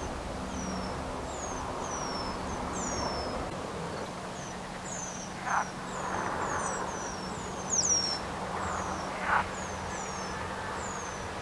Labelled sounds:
Eurasian Penduline Tit (Remiz pendulinus)
- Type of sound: call